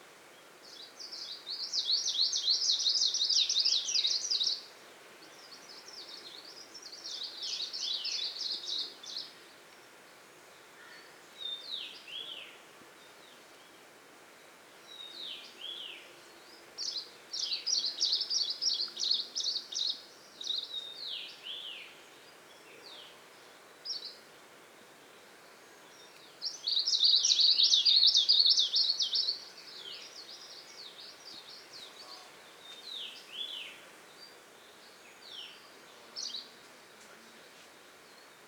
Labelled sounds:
Two-barred Warbler (Phylloscopus plumbeitarsus)
- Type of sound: song
- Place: Road to Teplie Ozera, Irkutsk Oblast, Russian Federation
- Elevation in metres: 480
- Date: 2019-06-20 05:00